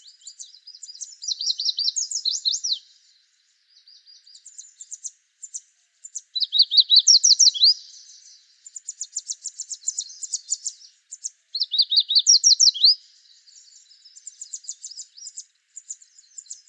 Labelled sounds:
American Yellow Warbler (Setophaga aestiva)